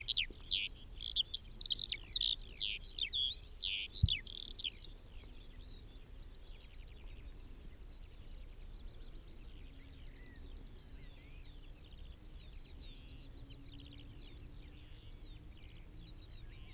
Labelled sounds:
Eurasian Skylark (Alauda arvensis)
- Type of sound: flight call, song
- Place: Ryedale District (near West Lutton), North Yorkshire, England, United Kingdom
- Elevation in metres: 110
- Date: 2016-06-19 08:00